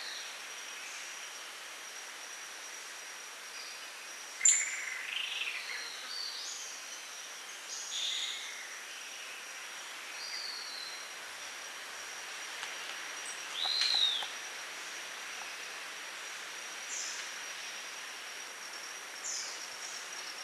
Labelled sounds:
Red-headed Manakin (Ceratopipra rubrocapilla)